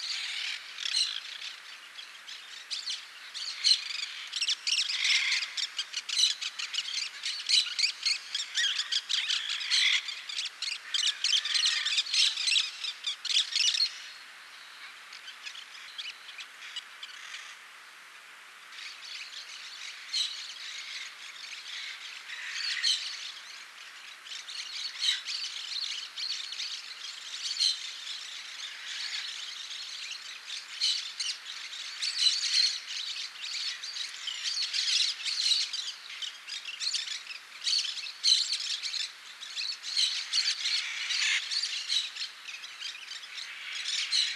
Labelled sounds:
Cliff Parakeet (Myiopsitta luchsi)